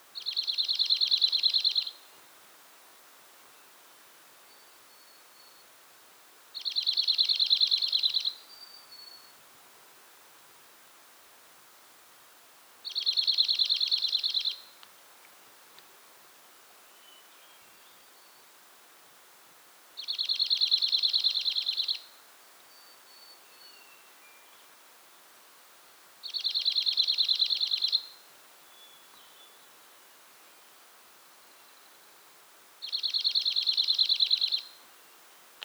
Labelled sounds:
Dark-eyed Junco (Junco hyemalis)
- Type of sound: song